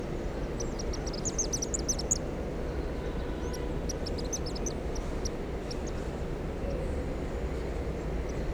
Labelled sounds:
Sick's Swift (Chaetura meridionalis)
- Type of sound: song
- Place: Jardim Icaraí, Niterói, Rio de Janeiro, Brazil
- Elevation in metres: 0
- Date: 2020-10-31 18:00